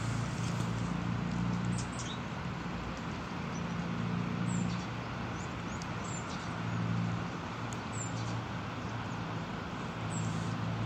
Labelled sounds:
Great Tit (Parus major)